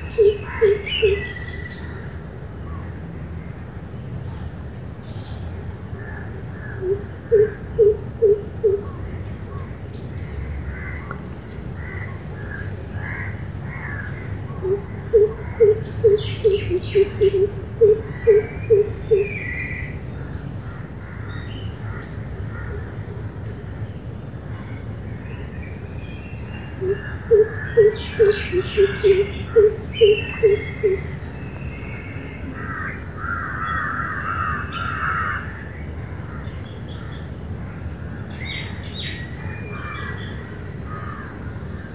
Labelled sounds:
Greater Coucal (Centropus sinensis)
- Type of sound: call